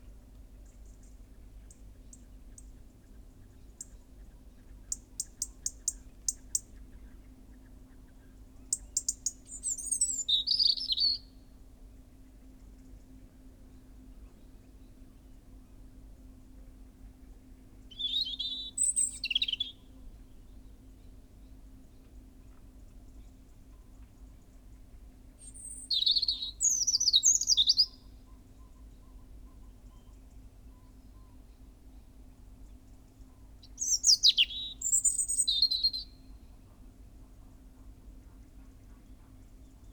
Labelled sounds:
European Robin (Erithacus rubecula)
- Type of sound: song
- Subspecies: melophilus
- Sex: male
- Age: adult
- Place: Ryedale District, (near Helperthorpe), North Yorkshire, England, United Kingdom
- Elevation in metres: 80
- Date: 2021-01-24 07:10
- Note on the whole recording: Robin song ... dpa 460s clipped to twigs to Zoom H5 ... taken from extended recording ... background noise